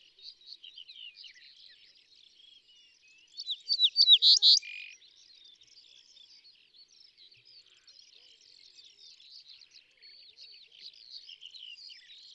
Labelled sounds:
Ortolan Bunting (Emberiza hortulana)
- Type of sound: song